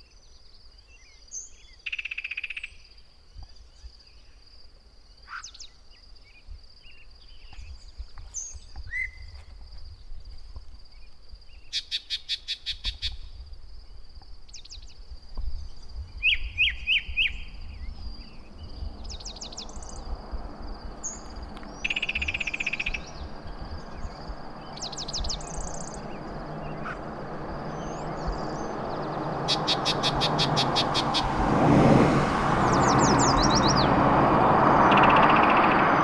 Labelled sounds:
Yellow-breasted Chat (Icteria virens)
- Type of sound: song